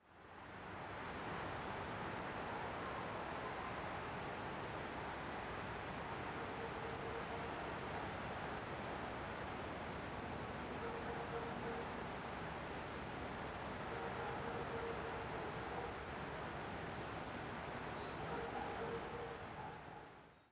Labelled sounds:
Corn Bunting (Emberiza calandra)
- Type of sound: nocturnal flight call
- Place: Baix Ebre (near L'Ametlla de Mar), Tarragona, Catalunya, Spain
- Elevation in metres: 20
- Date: 2023-04-24 06:00